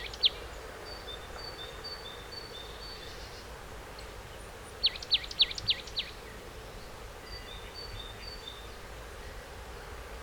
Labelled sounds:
Marsh Tit (Poecile palustris)
- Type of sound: song